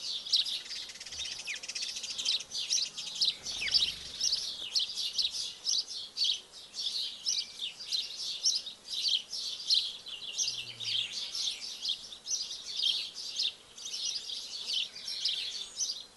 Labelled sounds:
House Sparrow (Passer domesticus)